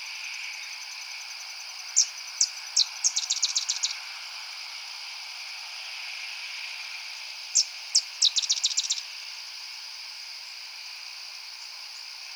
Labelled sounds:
Sedge Wren (Cistothorus stellaris)
- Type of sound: song